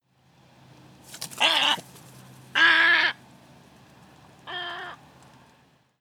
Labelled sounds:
Little Egret (Egretta garzetta)
- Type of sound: alarm call, flight call
- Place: Lisle-sur-Tarn, Tarn, Occitanie, France
- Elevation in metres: 130
- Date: 2020-07-02 18:05